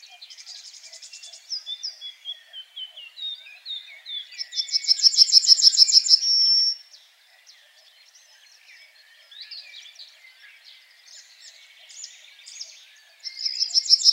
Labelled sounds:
Yellowhammer (Emberiza citrinella)
- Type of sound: song